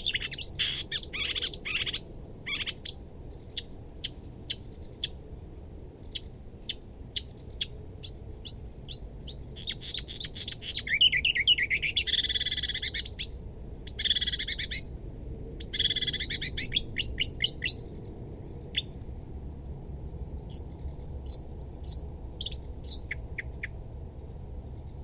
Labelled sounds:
Marsh Warbler (Acrocephalus palustris)
- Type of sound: song